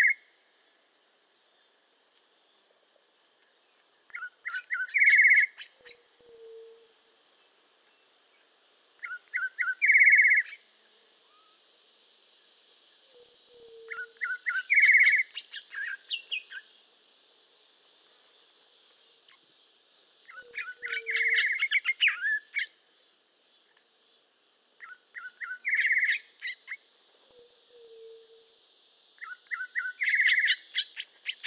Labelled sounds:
Blue-grey Saltator (Saltator coerulescens)